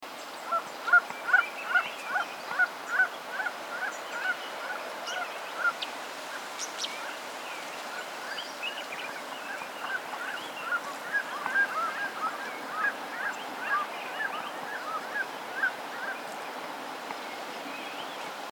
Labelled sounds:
Augur Buzzard (Buteo augur)
- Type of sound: flight call
- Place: Ngorongoro Conservation Area, crater rim: Simba campsite A, Tanzania
- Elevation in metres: 2300
- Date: 2017-11-05 14:29